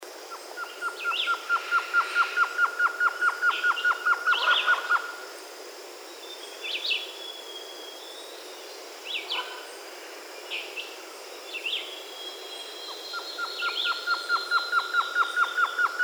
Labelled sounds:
Blue-crowned Trogon (Trogon curucui)
- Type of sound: song
- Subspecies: curucui
- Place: Pousada Rio Azul, PA, Brazil
- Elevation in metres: 250
- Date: 2007-08-01 08:05